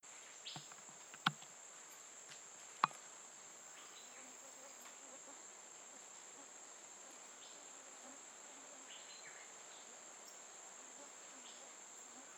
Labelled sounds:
Melanesian Whistler (Pachycephala chlorura)
- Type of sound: song
- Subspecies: chlorura
- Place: Forest between Cook's Bay and Port Narvin, Vanuatu
- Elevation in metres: 180
- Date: 2020-12-14 16:26